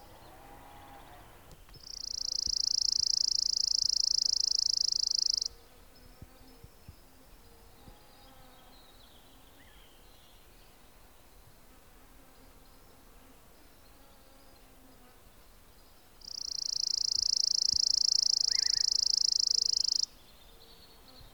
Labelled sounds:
Chipping Sparrow (Spizella passerina)
- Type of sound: song